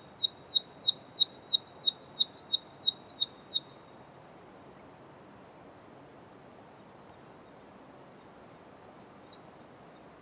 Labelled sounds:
Neddicky (Cisticola fulvicapilla)
- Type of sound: call